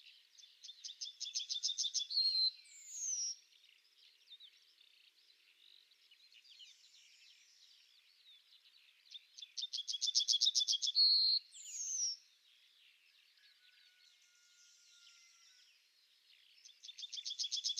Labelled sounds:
Yellowhammer (Emberiza citrinella)
- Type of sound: song